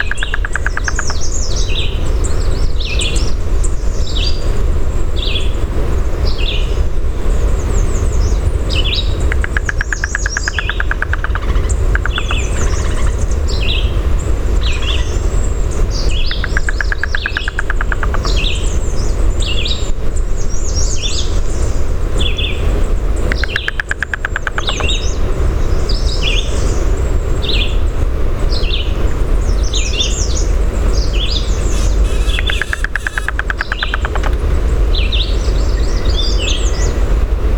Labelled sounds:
Yellow-billed Cuckoo (Coccyzus americanus)
- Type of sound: call